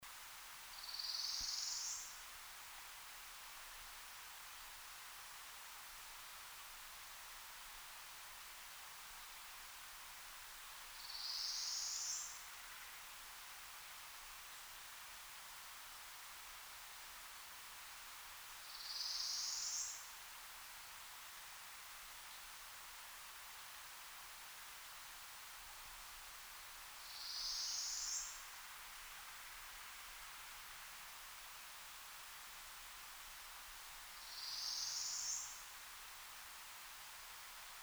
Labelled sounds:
Northern Parula (Setophaga americana)
- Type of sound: song
- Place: Raven Run, Fayette County, Kentucky, United States
- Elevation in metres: 280
- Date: 2016-07-11 11:00
- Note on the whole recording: Editing: High-pass filter, cutoff frequency 1kHz, some amplification Equipment: Olympus WS-822 digital recorder with Audio-technica ATR 6550 shotgun